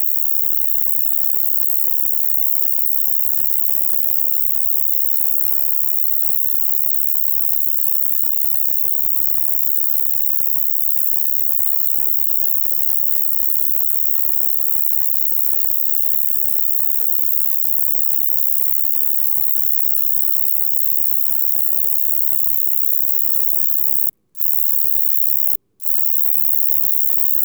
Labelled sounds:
Roesel’s Bush-cricket (Roeseliana roeselii)
- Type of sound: calling song